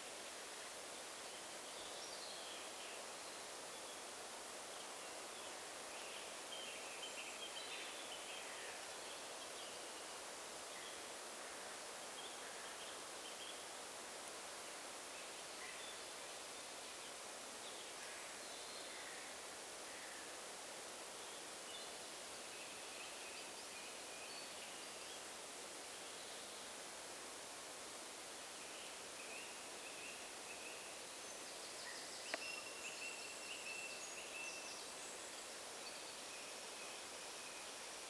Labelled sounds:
Northern Goshawk (Accipiter gentilis)
- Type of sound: song